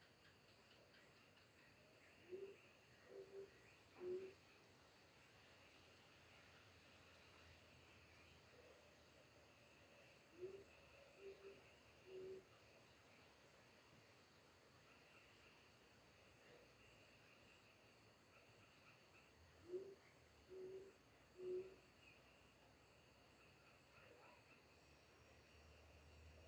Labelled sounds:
Black-billed Coucal (Centropus bernsteini)